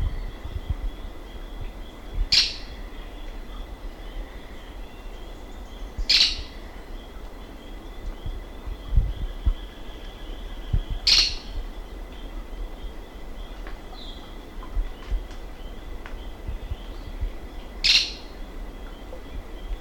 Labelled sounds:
Streak-capped Treehunter (Thripadectes virgaticeps)